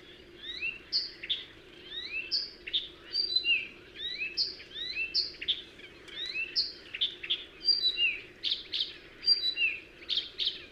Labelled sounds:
Blyth's Reed Warbler (Acrocephalus dumetorum)
- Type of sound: song